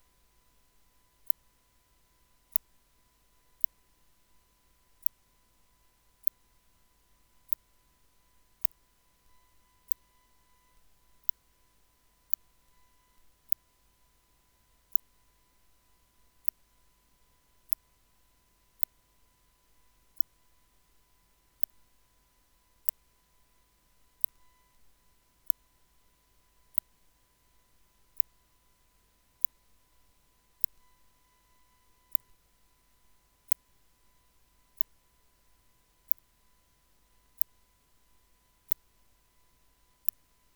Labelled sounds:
Long-tailed Speckled Bush-cricket (Leptophyes laticauda)